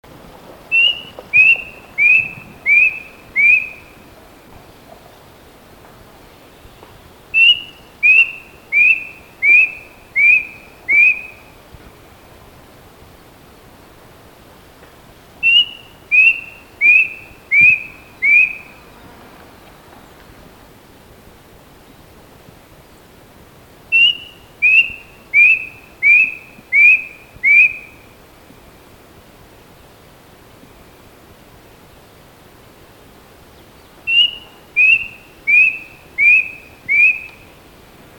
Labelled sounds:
Rusty-breasted Cuckoo (Cacomantis sepulcralis)
- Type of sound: song
- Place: Mount Polis, Luzon, Philippines
- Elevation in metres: 1800
- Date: 1985-03-03 09:30
- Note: One bird perched upright in small tree, below the road